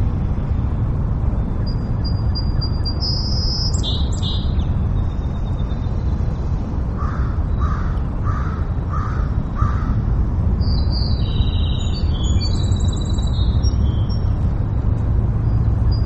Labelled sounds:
Song Sparrow (Melospiza melodia)
- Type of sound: song